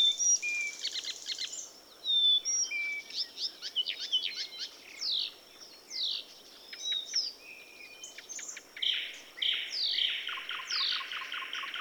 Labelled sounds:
Blyth's Reed Warbler (Acrocephalus dumetorum)